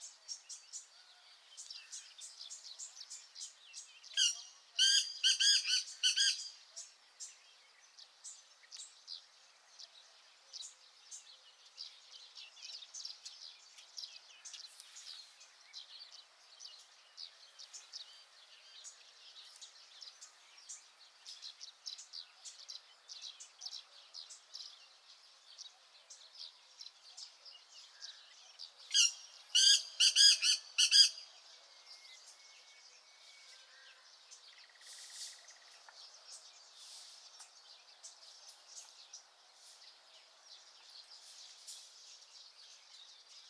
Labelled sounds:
Black Francolin (Francolinus francolinus)
- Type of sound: song